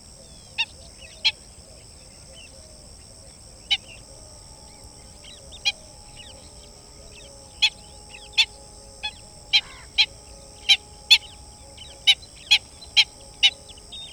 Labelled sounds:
Black-winged Stilt (Himantopus himantopus)
- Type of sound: alarm call